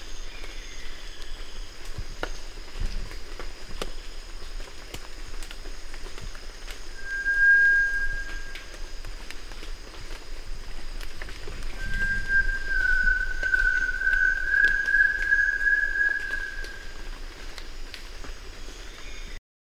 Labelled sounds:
Variegated Tinamou (Crypturellus variegatus)
- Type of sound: Song